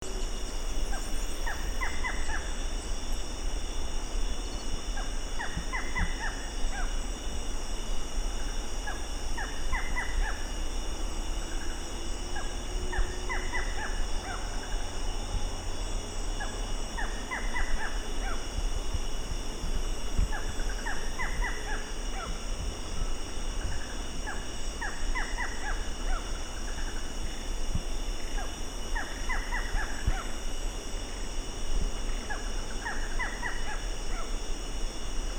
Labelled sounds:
Barred Forest Falcon (Micrastur ruficollis)
- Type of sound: song
- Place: Ramal Icuriã, Assis Brasil, Acre, Brazil
- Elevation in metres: 320
- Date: 2013-06-25 17:30